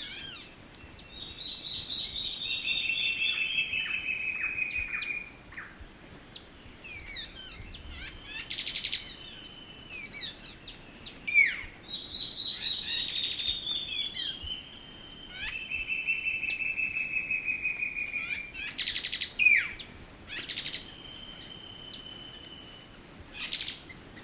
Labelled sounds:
Long-winged Antwren (Myrmotherula longipennis)
- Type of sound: call